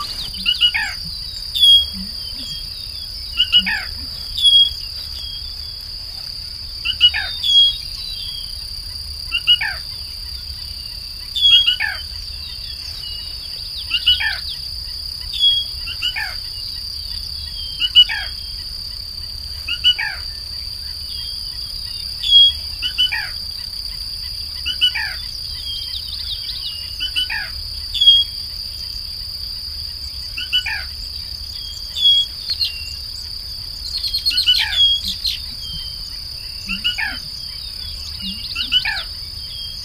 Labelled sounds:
Black Rail (Laterallus jamaicensis)
- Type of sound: song
- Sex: male
- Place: NE 170th Ave., Big Salt Marsh, Quivira National Wildlife Refuge, Stafford County, Kansas, United States
- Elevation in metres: 550
- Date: 2017-06-03 21:00
- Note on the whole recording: Recorded with iPhone SE, amplification used in Audacity. One individual heard in recording, but in the field at least four were heard in the area. Same bird as XC383623